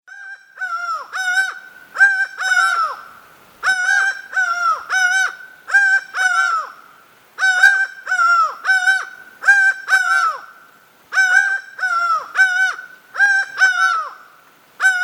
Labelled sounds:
Laughing Falcon (Herpetotheres cachinnans)
- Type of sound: song
- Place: Estancia Caparu-Lagunitas, Santa Cruz, Bolivia
- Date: 2006-03-16